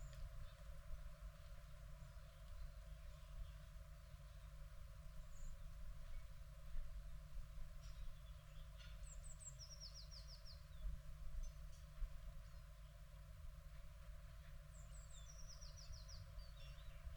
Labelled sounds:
Eurasian Blue Tit (Cyanistes caeruleus)